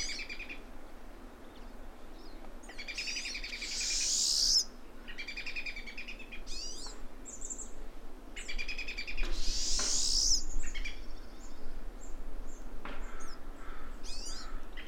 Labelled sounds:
Pine Siskin (Spinus pinus)